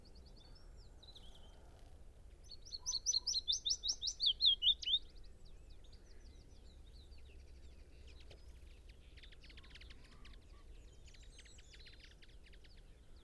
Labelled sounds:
Willow Warbler (Phylloscopus trochilus)
- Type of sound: song
- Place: Ryedale District (near Helperthorpe), North Yorkshire, England, United Kingdom
- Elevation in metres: 90
- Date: 2016-04-28 06:26